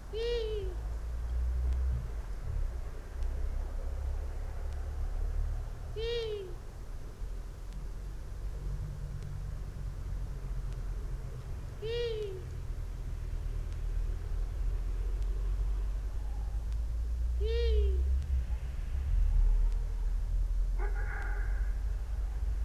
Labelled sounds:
Long-eared Owl (Asio otus)
- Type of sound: call